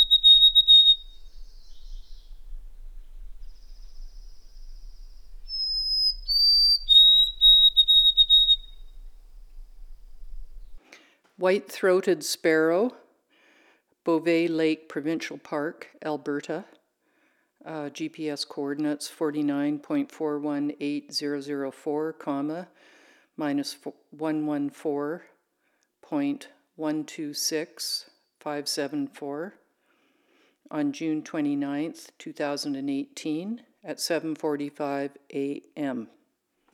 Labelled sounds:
White-throated Sparrow (Zonotrichia albicollis)
- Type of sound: song